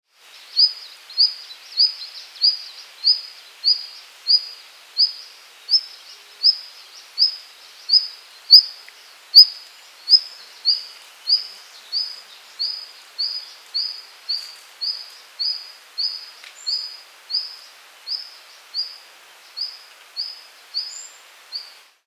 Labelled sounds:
Red-flanked Bluetail (Tarsiger cyanurus)
- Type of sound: call
- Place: Ridder, Ivanovskiy Mountains, Kazakhstan
- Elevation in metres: 1300
- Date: 2013-06-29 15:00